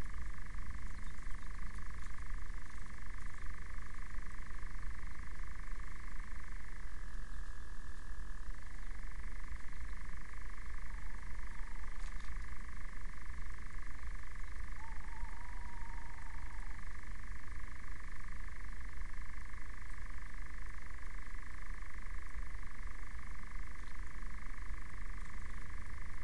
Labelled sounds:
European Nightjar (Caprimulgus europaeus)
- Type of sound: song